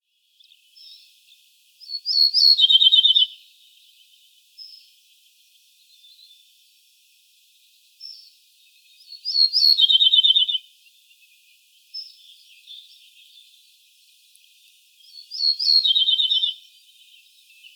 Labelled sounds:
Ortolan Bunting (Emberiza hortulana)
- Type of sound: song
- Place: Lüchow-Dannenberg (near Gartow), Lower Saxony, Germany
- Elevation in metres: 20
- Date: 2013-06-19 17:43
- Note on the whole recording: In a tree alley in farmland. Some parts omitted because of traffic noise. Same bird (pair) as XC139755 and XC139764